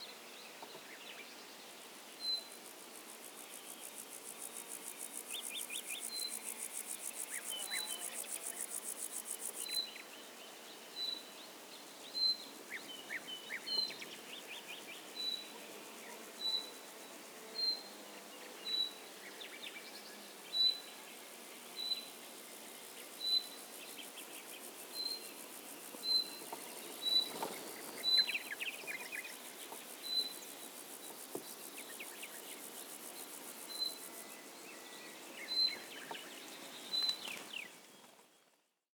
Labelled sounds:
Common Nightingale (Luscinia megarhynchos)
- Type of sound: call